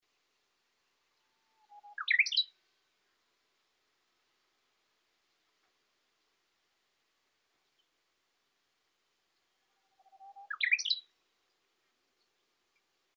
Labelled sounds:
Manchurian Bush Warbler (Horornis canturians)
- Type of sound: song
- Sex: male
- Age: adult
- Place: Qingcao Sha Reservoir, Shanghai, Shanghai, China
- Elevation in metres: 0
- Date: 2018-06-13 08:05